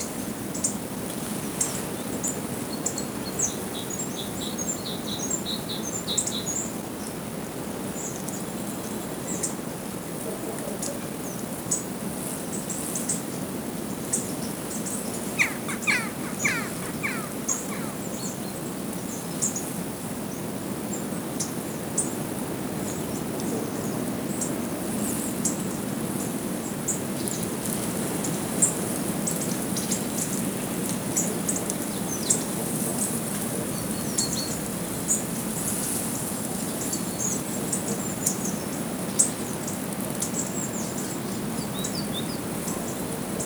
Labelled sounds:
Hawfinch (Coccothraustes coccothraustes)
- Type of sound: call